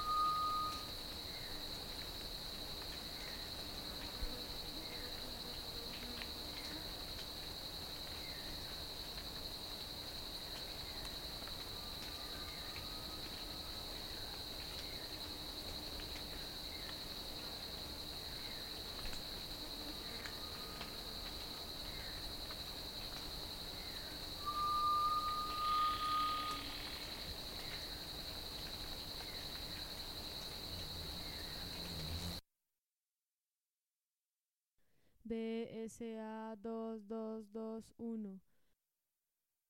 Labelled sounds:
Cinereous Tinamou (Crypturellus cinereus)
- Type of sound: song